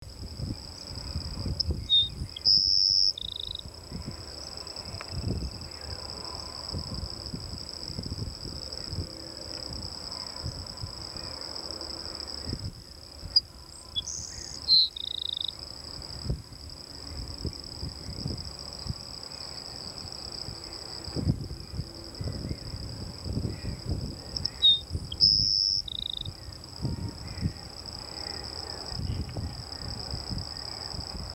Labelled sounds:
Grassland Sparrow (Ammodramus humeralis)
- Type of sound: song
- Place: Hidráulica - Capão do Leão, Rio Grande do Sul, Brazil
- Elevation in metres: 0
- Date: 2007-10-03 14:18